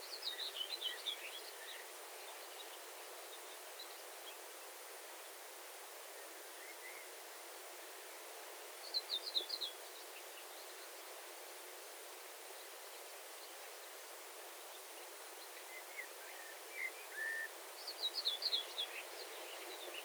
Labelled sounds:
Common Whitethroat (Curruca communis)